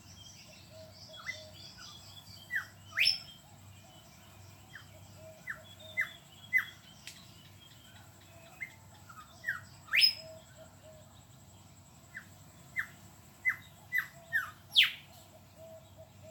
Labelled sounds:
Mangrove Golden Whistler (Pachycephala melanura)
- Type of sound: dawn song